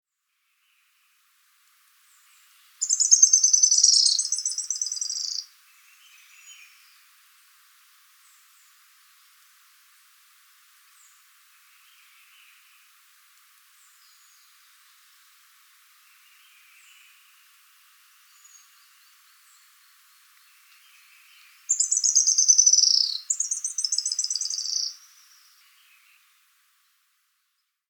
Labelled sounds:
Araucaria Tit-Spinetail (Leptasthenura setaria)
- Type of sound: song
- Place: Campo Belo do Sul - Santa Catarina State, Brazil
- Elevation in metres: 1017
- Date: 2012-09-09 08:26